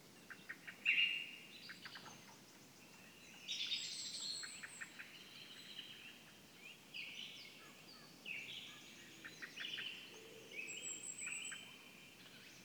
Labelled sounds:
Song Thrush (Turdus philomelos)
- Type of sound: song